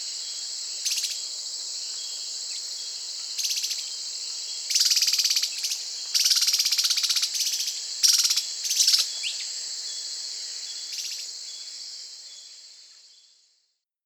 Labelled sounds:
Slate-colored Antbird (Myrmelastes schistaceus)
- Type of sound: call
- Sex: female, male
- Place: Reserva Natural Palmarí, Rio Javarí, AM, Brazil
- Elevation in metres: 80
- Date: 2020-10-21 09:30